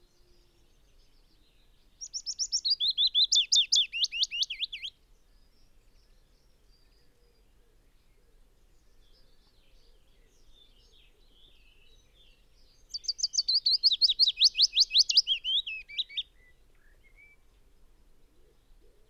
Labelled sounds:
Willow Warbler (Phylloscopus trochilus)
- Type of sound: song